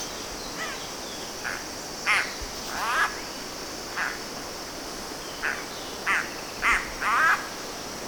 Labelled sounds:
Broad-billed Roller (Eurystomus glaucurus)
- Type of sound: song
- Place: Pemba North, Ngezi Forest edge, Tanzania
- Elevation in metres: 35
- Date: 2021-01-15 09:31